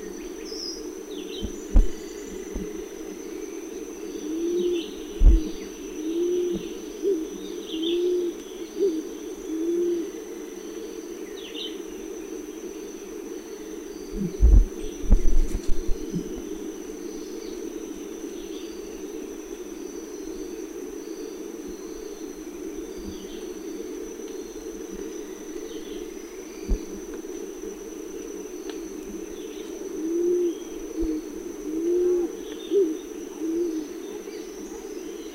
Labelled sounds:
Scaled Pigeon (Patagioenas speciosa)
- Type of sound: song